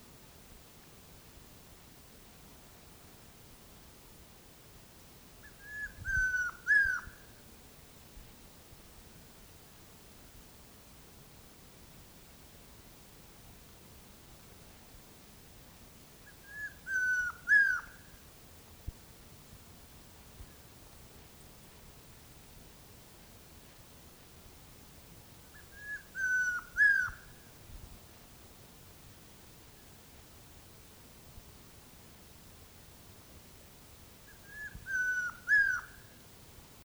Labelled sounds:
Chestnut-crowned Antpitta (Grallaria ruficapilla)
- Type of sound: song